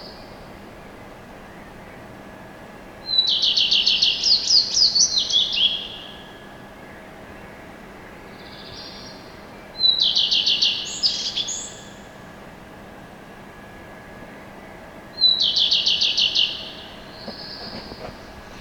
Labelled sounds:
Common Redstart (Phoenicurus phoenicurus)
- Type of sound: song